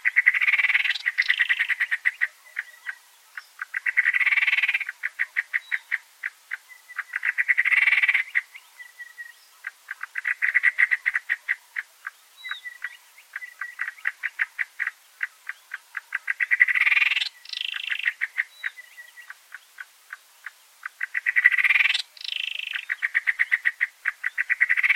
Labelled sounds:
Black-crowned Tchagra (Tchagra senegalus)